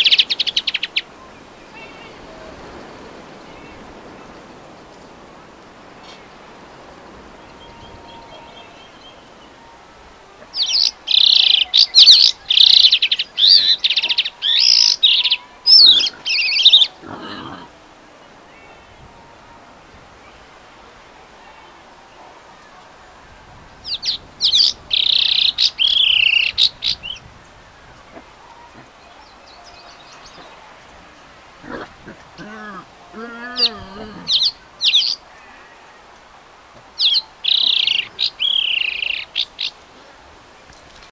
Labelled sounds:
Littoral Rock Thrush (Monticola imerina)
- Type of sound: song